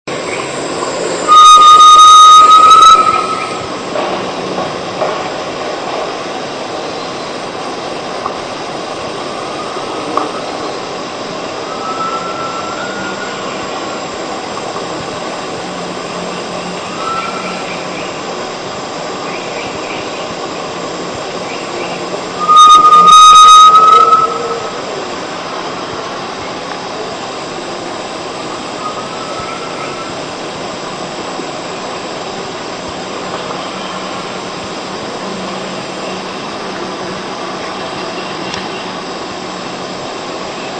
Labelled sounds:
Grey-legged Tinamou (Crypturellus duidae)
- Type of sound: song
- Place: Allpahuayo Mishana Reserve. Loreto, Peru
- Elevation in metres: 100
- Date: 2006-01-14